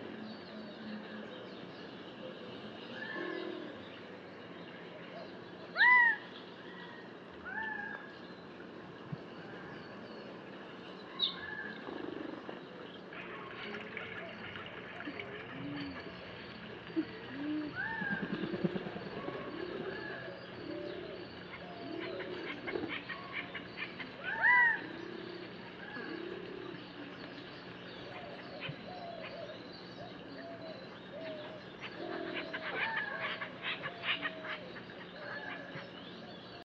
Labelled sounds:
Band-tailed Pigeon (Patagioenas fasciata)